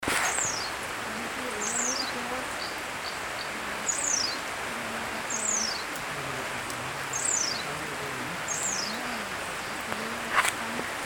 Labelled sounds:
Mountain Wren (Troglodytes solstitialis)
- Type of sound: song
- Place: P.N. Guaramacal, Boconó, Trujillo, Venezuela
- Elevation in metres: 2000
- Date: 2019-05-03 10:28
- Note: Se deja escuchar sin parar. Ubicado en lo alto de arboles medianos